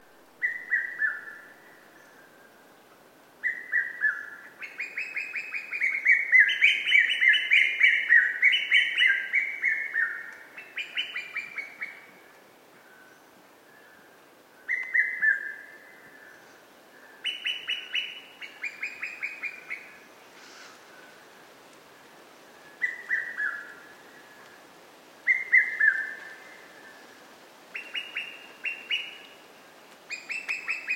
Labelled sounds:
Red-chested Cuckoo (Cuculus solitarius)
- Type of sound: song
- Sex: female, male
- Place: Greater Plettenberg Bay, South Cape DC, Western Cape, South Africa
- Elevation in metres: 20
- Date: 2017-10-09 12:30
- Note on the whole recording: No modifications to recording. Birds in tall forest canopy of Podocarpus latifolius in a river valley. Repeated male call with female call at times and other males calling as well. Overcast cool 16 ℃